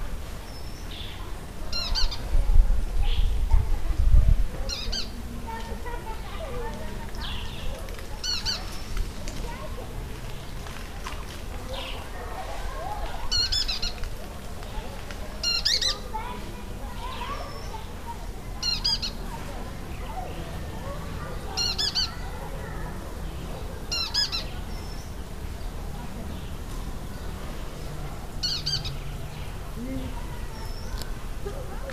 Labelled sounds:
Mouse-colored Tyrannulet (Phaeomyias murina)
- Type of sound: call